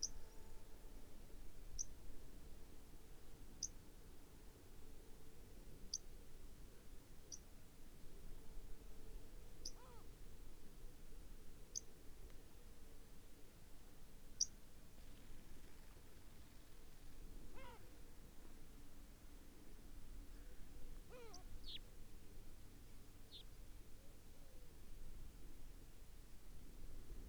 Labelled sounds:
Corn Bunting (Emberiza calandra)